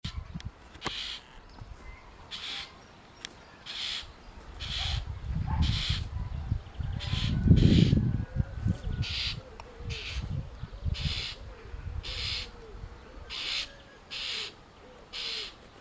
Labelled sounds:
Common Starling (Sturnus vulgaris)
- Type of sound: alarm call
- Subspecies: vulgaris
- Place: Toky, Pidvolochys'kyi district, Ternopil's'ka oblast, Ukraine
- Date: 2014-06-01